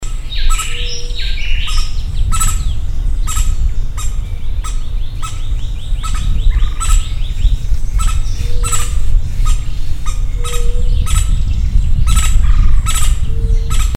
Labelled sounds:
Crimson-crested Woodpecker (Campephilus melanoleucos)
- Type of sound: song
- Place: Parque Nacional Natural Macuira, Colombia
- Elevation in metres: 500
- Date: 2005-07-05 08:00